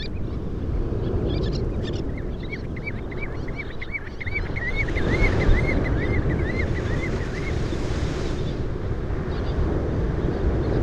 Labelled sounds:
Little Tern (Sternula albifrons)
- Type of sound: call
- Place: Ireland (near Kilcoole), Wicklow, County Wicklow, Ireland
- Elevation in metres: 30
- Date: 2021-05-05 17:00